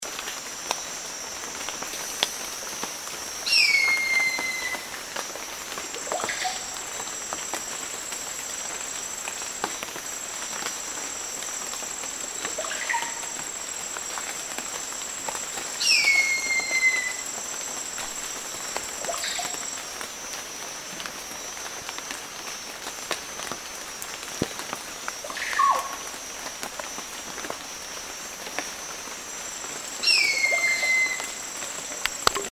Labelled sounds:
Slate-colored Hawk (Buteogallus schistaceus)
- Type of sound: call
- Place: Bosque Vda Las Delicias - Piamonte, Cauca, Colombia
- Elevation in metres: 260
- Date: 2021-07-24 09:00